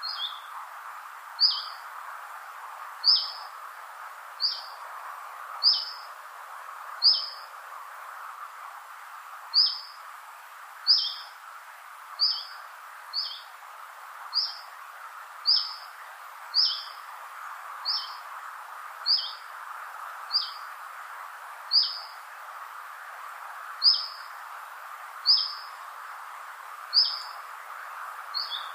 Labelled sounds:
Common Chiffchaff (Phylloscopus collybita)
- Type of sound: call